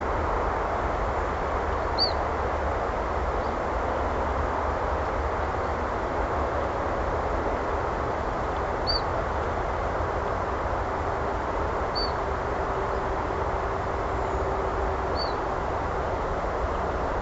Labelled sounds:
Common Chiffchaff (Phylloscopus collybita)
- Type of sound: call
- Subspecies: tristis
- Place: Cheboksary, Russian Federation
- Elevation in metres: 140
- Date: 2012-09-19